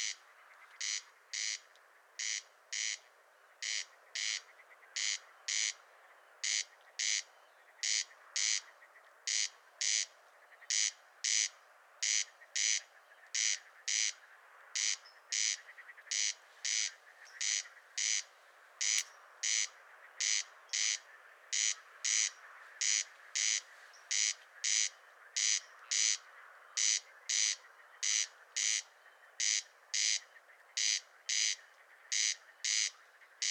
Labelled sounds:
Corn Crake (Crex crex)
- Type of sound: song